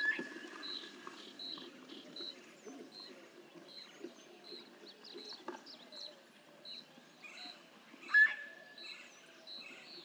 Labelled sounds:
Elegant Quail (Callipepla douglasii)